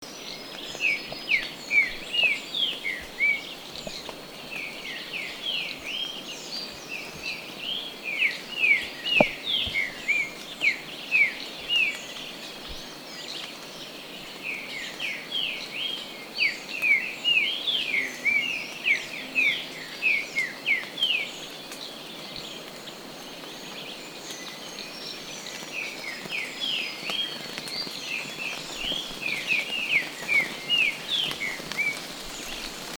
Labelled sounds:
Green-winged Saltator (Saltator similis)
- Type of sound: song
- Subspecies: similis
- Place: São Miguel Arcanjo, São Paulo, Brazil
- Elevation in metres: 800
- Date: 2014-10-22 07:00
- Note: FCF01347 - Fonoteca Casa da Floresta